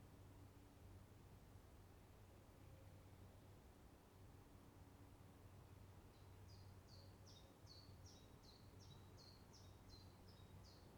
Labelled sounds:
Common Chiffchaff (Phylloscopus collybita)